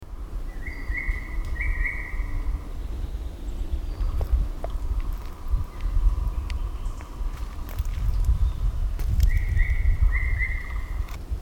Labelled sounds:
Greater Racket-tailed Drongo (Dicrurus paradiseus)
- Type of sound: call
- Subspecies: formosus
- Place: Bali Botanical Gardens, Candikuning, Bali, Indonesia
- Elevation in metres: 1300
- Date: 2015-09-28 09:30
- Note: same bird as previous record